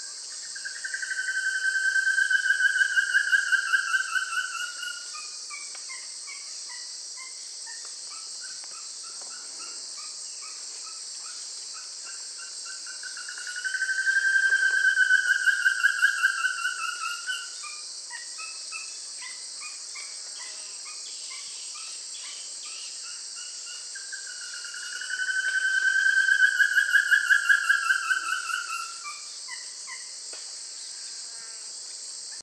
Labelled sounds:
Buff-throated Woodcreeper (Xiphorhynchus guttatus)
- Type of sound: song